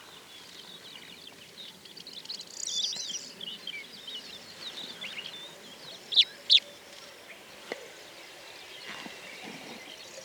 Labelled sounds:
Richard's Pipit (Anthus richardi)
- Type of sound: flight call
- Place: Mas Chauvet / ISTRES, France
- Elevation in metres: 30
- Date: 2018-04-14 14:00